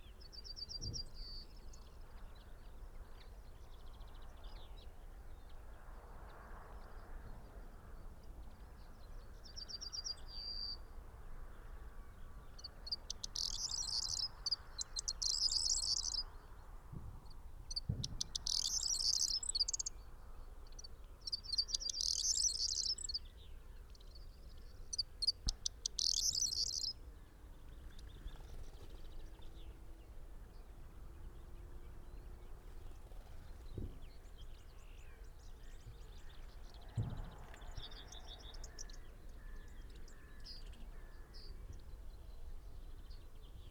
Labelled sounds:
Corn Bunting (Emberiza calandra)
- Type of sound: song